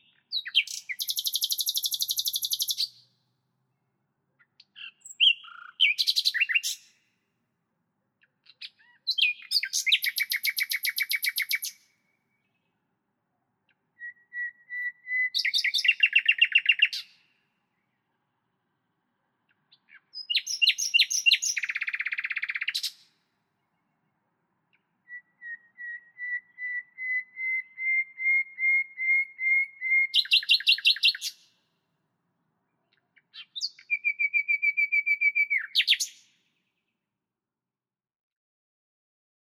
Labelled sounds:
Common Nightingale (Luscinia megarhynchos)
- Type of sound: song